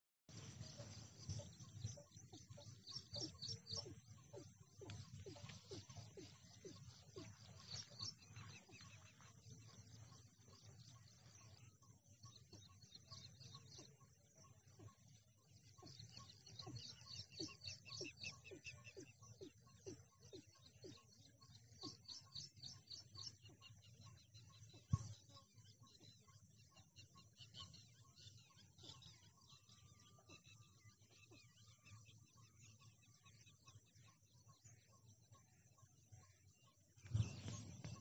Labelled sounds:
Watercock (Gallicrex cinerea)
- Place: Bengaluru, Bangalore Rural, Karnataka, India
- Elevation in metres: 850
- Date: 2020-06-27 07:00